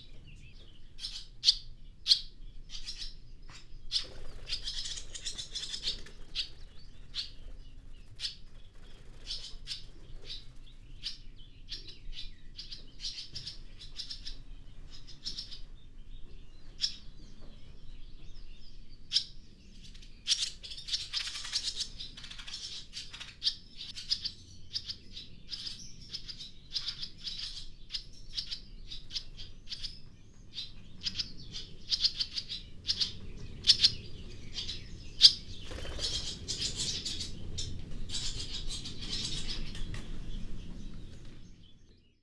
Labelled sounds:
Barn Swallow (Hirundo rustica)